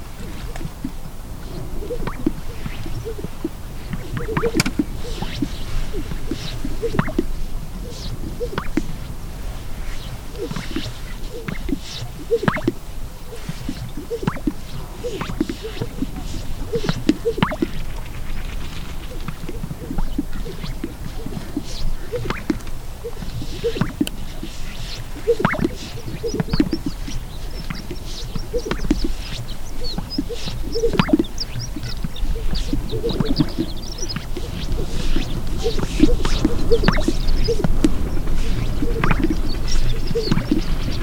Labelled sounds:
Sage Grouse (Centrocercus urophasianus)
- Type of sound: song